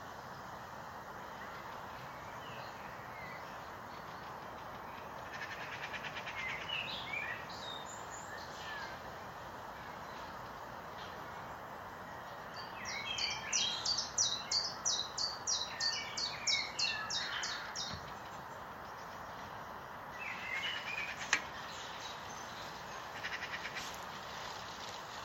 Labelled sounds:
Common Chiffchaff (Phylloscopus collybita)
- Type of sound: song